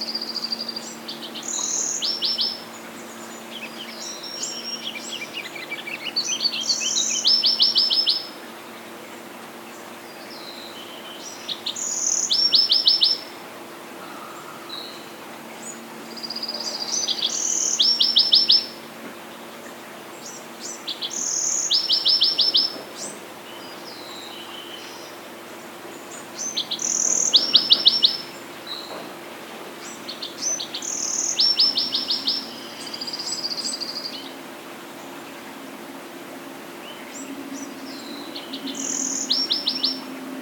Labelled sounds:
Bewick's Wren (Thryomanes bewickii)
- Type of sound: song